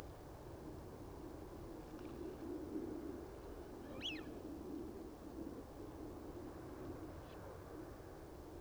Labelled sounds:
Eurasian Wigeon (Mareca penelope)
- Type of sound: call
- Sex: male
- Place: Tacumshin Lake (East End), County Wexford, Ireland
- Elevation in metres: 0
- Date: 2024-01-05 20:00